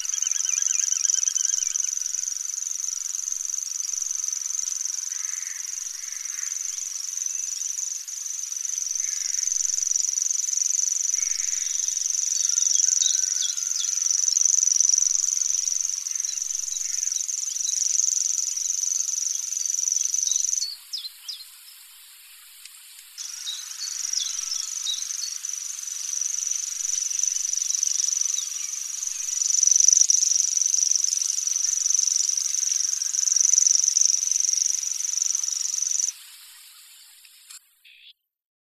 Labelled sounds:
Common Grasshopper Warbler (Locustella naevia)
- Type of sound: song